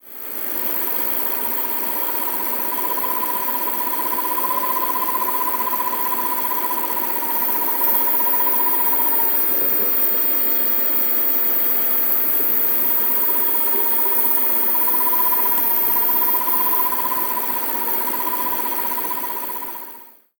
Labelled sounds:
Buff-fronted Owl (Aegolius harrisii)
- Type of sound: song
- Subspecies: iheringi
- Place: Reserva Natural Rincón de Santa María. Ituzaingó, Corrientes, Argentina
- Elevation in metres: 90
- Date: 2017-05-20 19:52
- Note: Un individuo vocalizando insistentemente desde el estrato alto y medio en un mogote de selva secundaria y capueras, con presencia de palmeras mbocayá, isipós en el subdosel y en el sotobosque caraguatá. El sitio del registro es mayormente de uso rural. Localidad dada a conocer por el Ornitólogo y Guardaparque Néstor Fariña